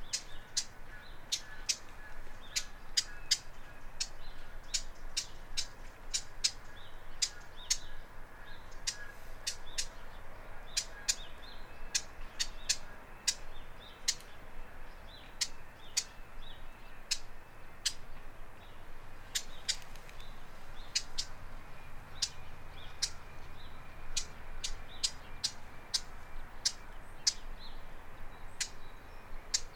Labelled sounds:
Marsh Wren (Cistothorus palustris)
- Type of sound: call